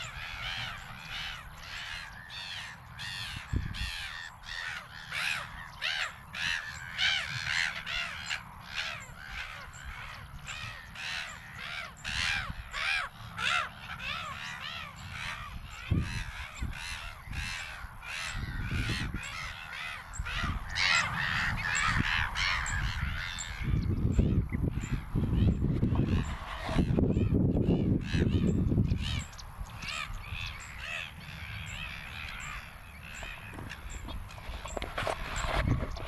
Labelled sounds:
Grey-headed Gull (Chroicocephalus cirrocephalus)
- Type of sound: call